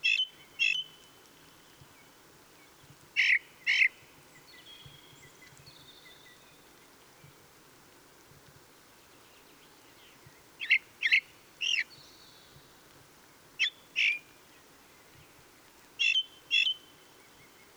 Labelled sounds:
Ring Ouzel (Turdus torquatus)
- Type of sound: song